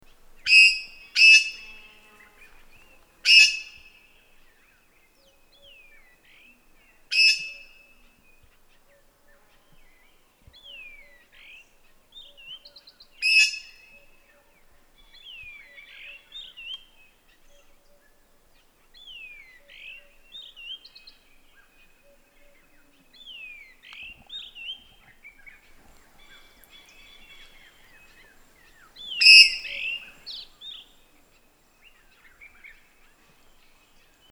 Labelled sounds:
Brown-necked Parrot (Poicephalus fuscicollis)
- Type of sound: call
- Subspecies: suahelicus
- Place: Dzalanyama Forest Reserve, southern access road, Central Region, Malawi
- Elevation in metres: 1200
- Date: 2015-11-26 11:03